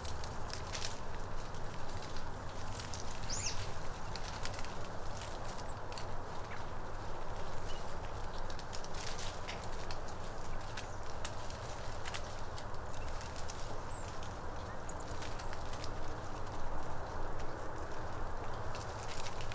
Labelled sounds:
Pine Grosbeak (Pinicola enucleator)